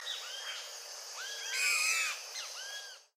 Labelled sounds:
Tufted Antshrike (Mackenziaena severa)
- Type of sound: call
- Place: Reserva Ecológica de Guapi Açu (REGUA), RJ, Brazil
- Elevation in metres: 30
- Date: 2015-09-17 07:30